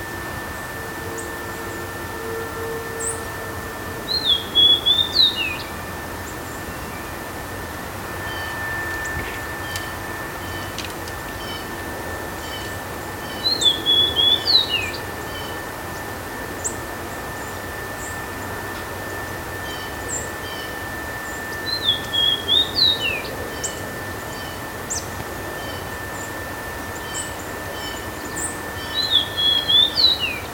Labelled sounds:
Red Fox Sparrow (Passerella iliaca)
- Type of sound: subsong